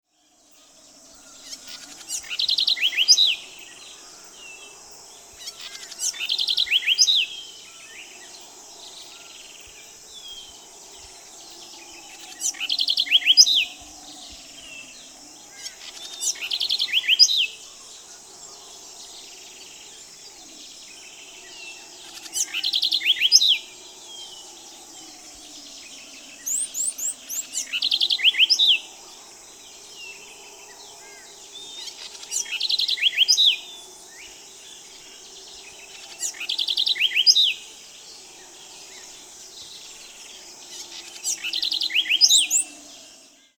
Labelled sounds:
House Wren (Troglodytes aedon)
- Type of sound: song
- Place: Roura, auberge des orpailleurs, French Guiana
- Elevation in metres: 6
- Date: 2010-09-16